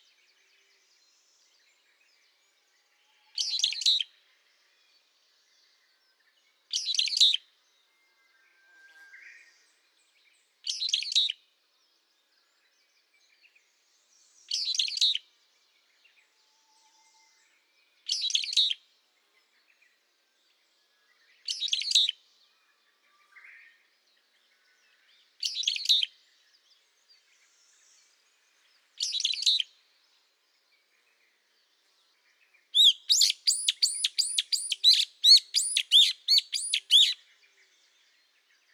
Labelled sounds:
Brown-eared Bulbul (Hypsipetes amaurotis)
- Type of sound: call